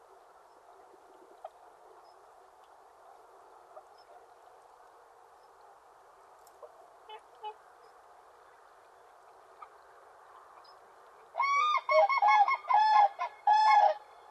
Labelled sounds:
Whooper Swan (Cygnus cygnus)
- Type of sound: call